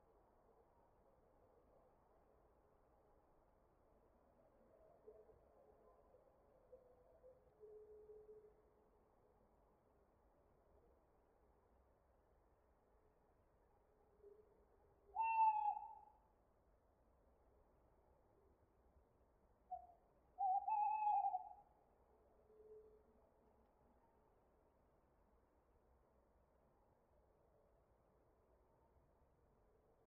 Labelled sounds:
Tawny Owl (Strix aluco)
- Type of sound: song